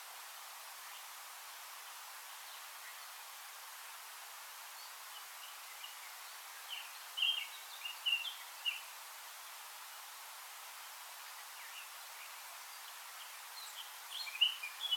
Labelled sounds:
Eurasian Blackcap (Sylvia atricapilla)
- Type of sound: song